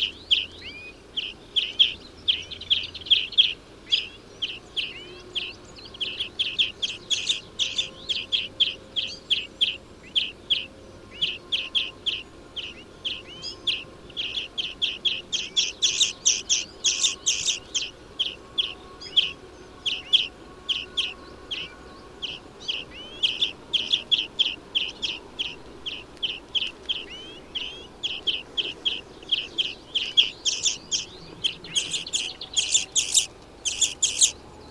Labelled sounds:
European Greenfinch (Chloris chloris)
- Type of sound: begging call